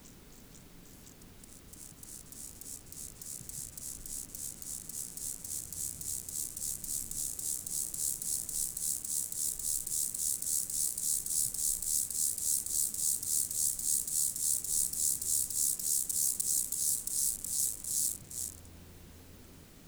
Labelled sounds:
Chorthippus mollis
- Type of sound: calling song
- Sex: male
- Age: adult
- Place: Kennemerduinen, Netherlands
- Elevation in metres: 5
- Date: 1992-08-15
- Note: vliegtuigen + wind, op 0.23